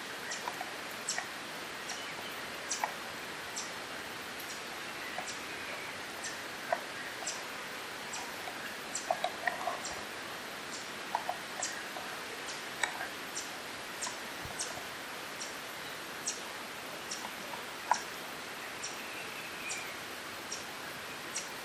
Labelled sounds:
Black-throated Mango (Anthracothorax nigricollis)
- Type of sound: call
- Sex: male
- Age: adult
- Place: Taquaral de Goiás, Taquaral de Goiás, Goiás, Brazil
- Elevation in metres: 750
- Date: 2022-05-27 9:02